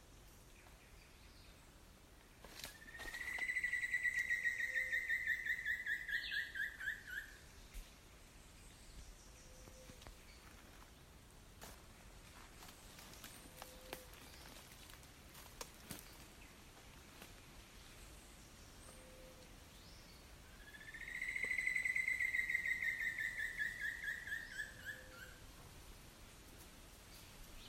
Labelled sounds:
Buff-throated Woodcreeper (Xiphorhynchus guttatus)
- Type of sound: song